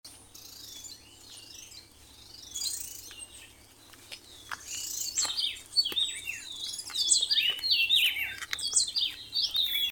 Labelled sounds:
Spot-breasted Wren (Pheugopedius maculipectus)
- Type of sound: call, song
- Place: Santiago, Santiago, Nuevo Leon, Mexico
- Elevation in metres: 700
- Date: 2023-08-04 06:29